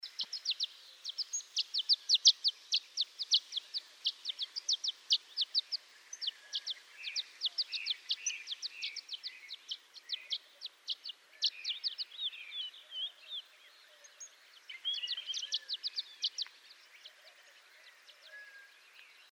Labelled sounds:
Violet-green Swallow (Tachycineta thalassina)
- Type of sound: flight call
- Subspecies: thalassina
- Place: Portal, Arizona, United States
- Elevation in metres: 1400
- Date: 2015-06-01 05:21
- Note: foraging overhead; not sure about the high, thin notes or the sweet warbles